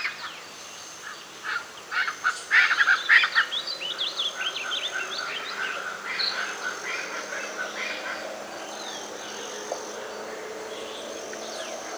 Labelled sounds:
East Brazilian Chachalaca (Ortalis araucuan)
- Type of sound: duet